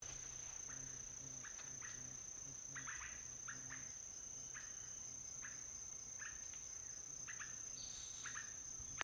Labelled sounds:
Plumbeous Antbird (Myrmelastes hyperythrus)
- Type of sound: call
- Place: IBAA House Tambopata, Madre de Dios, Peru
- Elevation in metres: 200
- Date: 2019-07-18 07:35